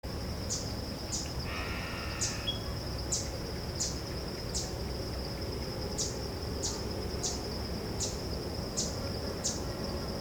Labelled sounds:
American Redstart (Setophaga ruticilla)
- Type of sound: call
- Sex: male
- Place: Jesús, Atenas, Provincia de Alajuela, Costa Rica
- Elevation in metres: 850
- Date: 2017-01-24 09:30